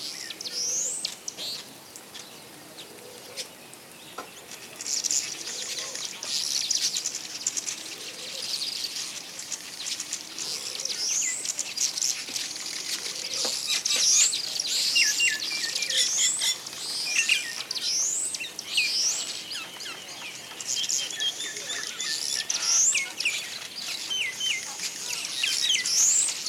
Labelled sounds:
Village Weaver (Ploceus cucullatus)
- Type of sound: call